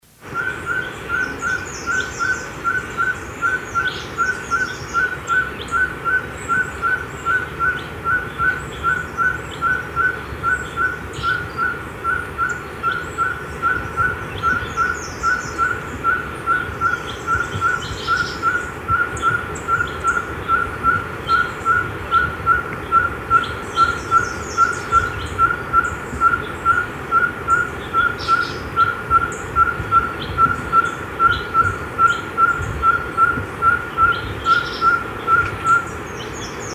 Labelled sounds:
Cloud-forest Pygmy Owl (Glaucidium nubicola)
- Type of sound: song
- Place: Pichincha: ridge between Río Mindo and Río Nambillo, 3 km SE Mindo, Ecuador
- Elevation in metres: 1600
- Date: 1997-07-29 08:10